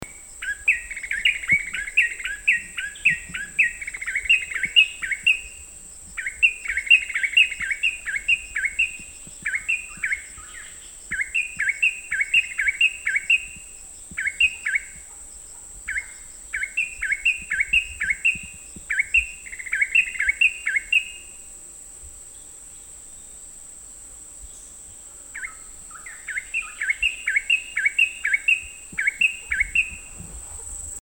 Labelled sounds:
Rufous-tailed Tailorbird (Orthotomus sericeus)
- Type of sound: song
- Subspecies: sericeus
- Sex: male
- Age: adult
- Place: Kinabatangan District (near Kinabatangan), Bahagian Sandakan, Sabah, Malaysia
- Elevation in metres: 20
- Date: 2022-05-24 08:30